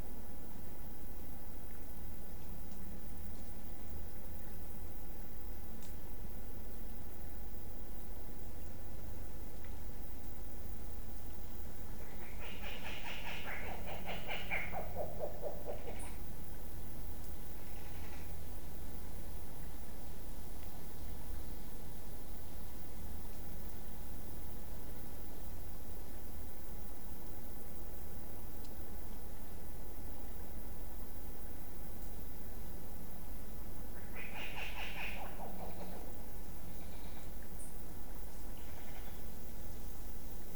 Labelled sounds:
Rufous-legged Owl (Strix rufipes)